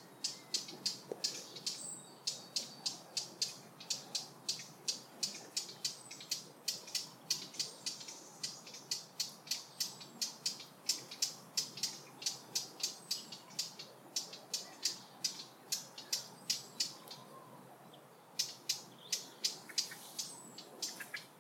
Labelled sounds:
Eurasian Blackcap (Sylvia atricapilla)
- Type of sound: call